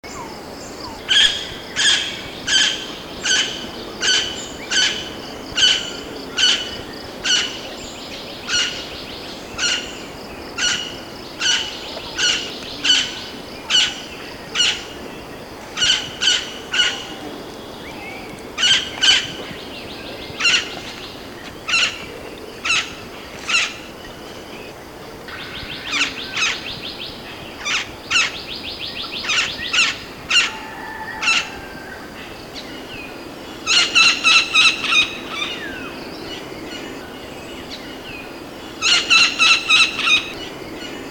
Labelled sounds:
Blue-naped Parrot (Tanygnathus lucionensis)
- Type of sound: call, flight call
- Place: St. Paul's Subterranean national park, Palawan, Philippines
- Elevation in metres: 20
- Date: 1985-04-05 06:30
- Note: One high up in tree and in flight